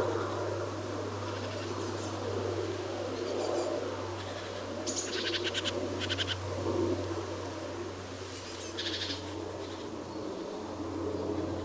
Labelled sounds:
Great Tit (Parus major)
- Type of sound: alarm call